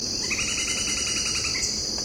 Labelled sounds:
Hook-billed Kite (Chondrohierax uncinatus)
- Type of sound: call
- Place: Orellana, Ecuador
- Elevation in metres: 280
- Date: 2014-12-05 07:30
- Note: In Gynerium cane and Cecropia forest next to the Coca river